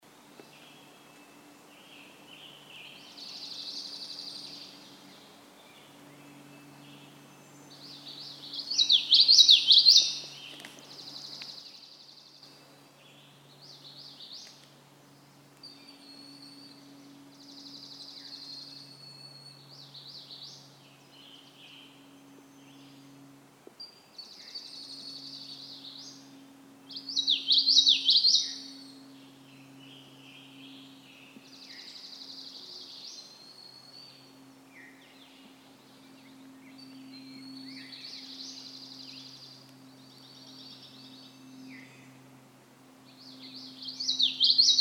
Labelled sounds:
Common Yellowthroat (Geothlypis trichas)
- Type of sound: song
- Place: Caroline (near Brooktondale), Tompkins County, New York, United States
- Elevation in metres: 460
- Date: 2019-06-07 09:30